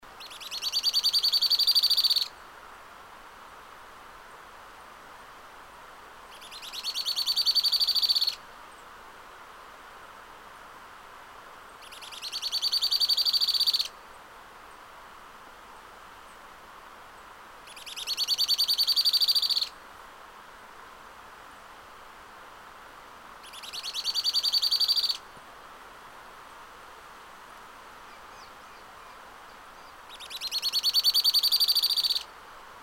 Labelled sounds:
Puna Thistletail (Asthenes helleri)
- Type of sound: song
- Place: road bend near river, past Abra Malaga, Cuzco, Peru
- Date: 2011-11-18 09:50
- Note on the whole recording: Bird in roadside shrub on the other side of the pass (when coming from Ollantaytambo). Foggy weather, river in the background